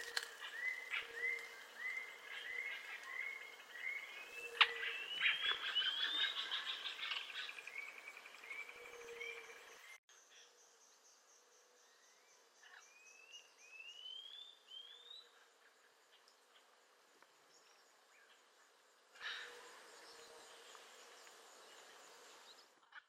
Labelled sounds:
Blue-throated Piping Guan (Pipile cumanensis)
- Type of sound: song